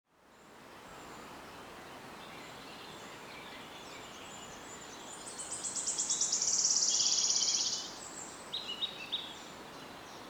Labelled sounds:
Wood Warbler (Phylloscopus sibilatrix)
- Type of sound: song
- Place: County Durham, England, United Kingdom
- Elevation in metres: 190
- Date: 2023-05-26 09:11